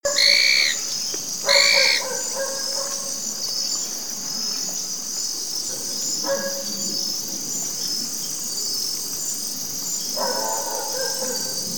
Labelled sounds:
Acre Tody-Tyrant (Hemitriccus cohnhafti)
- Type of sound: call
- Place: Ramal do Noca, Rio Branco, Acre, Brazil
- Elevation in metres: 200
- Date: 2018-07-31 17:30